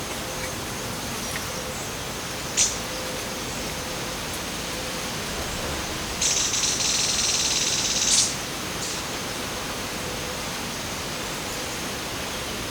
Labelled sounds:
Cetti's Warbler (Cettia cetti)
- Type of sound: alarm call
- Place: Santiago (near Tavira), Tavira, Faro, Portugal
- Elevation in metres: 10
- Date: 2019-07-12 11:14